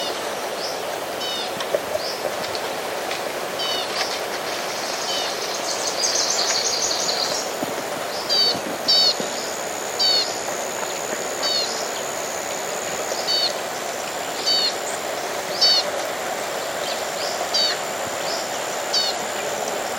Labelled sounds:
Ashy Prinia (Prinia socialis)
- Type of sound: call
- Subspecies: socialis
- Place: Sinhagad valley, Pune, Maharashtra, India
- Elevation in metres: 750
- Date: 2011-01-28 10:50